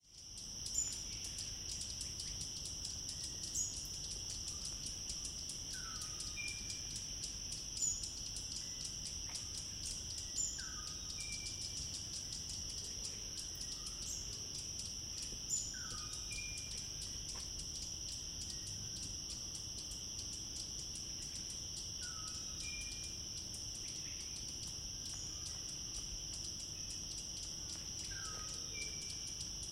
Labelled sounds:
Andaman Flowerpecker (Dicaeum virescens)
- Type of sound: call
- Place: South Andaman, Andaman and Nicobar Islands, India
- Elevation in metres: 180
- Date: 2016-10-27 07:00
- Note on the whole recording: Same birds as XC341304 but recording made without low-cut filter on. I am certain if the 'see' sounds, eg at 0:03 and 0:08 amongst others, is the flowerpecker or not